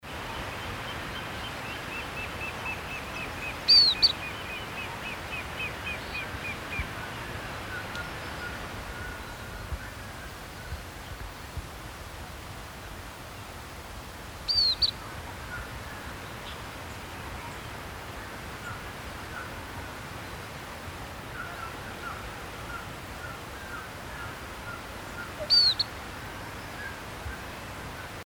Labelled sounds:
Tumbes Pewee (Contopus punensis)
- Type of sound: call
- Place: Azuay: upper Yunguilla Valley, Ecuador
- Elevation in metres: 1650
- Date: 2008-03-08 09:40